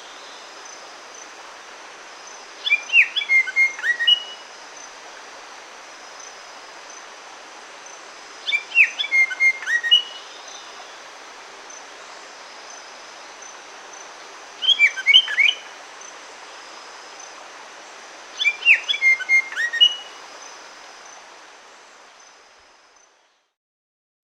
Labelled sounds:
Spotted Fantail (Rhipidura perlata)
- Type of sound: song